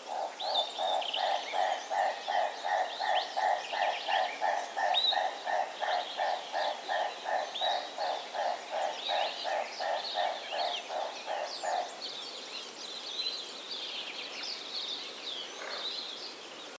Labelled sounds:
Knysna Turaco (Tauraco corythaix)
- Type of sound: song